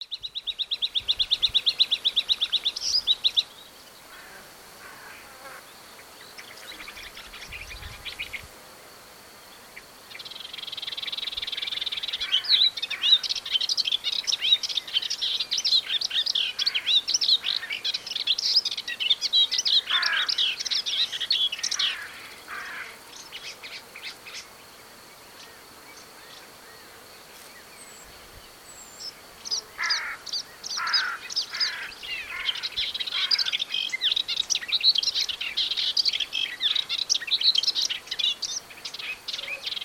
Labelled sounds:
Melodious Warbler (Hippolais polyglotta)
- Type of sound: song
- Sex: male
- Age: adult
- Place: Rudine, Dobrinj, insel Krk, Croatia
- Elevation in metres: 0
- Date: 2023-05-29 08:00